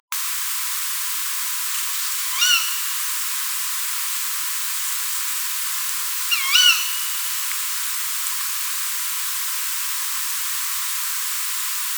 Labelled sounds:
Tawny Owl (Strix aluco)
- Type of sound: call
- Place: Frohnau, Berlin, north-eastern part, Germany
- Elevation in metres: 50
- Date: 2023-09-14 04:00
- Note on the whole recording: 10 typical kiuwit-calls